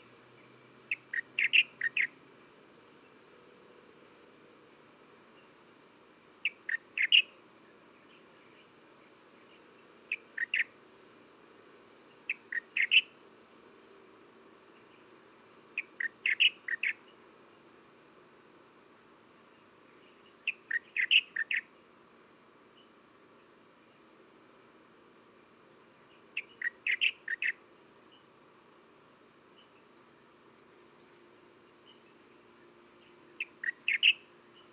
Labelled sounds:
Light-vented Bulbul (Pycnonotus sinensis)
- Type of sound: song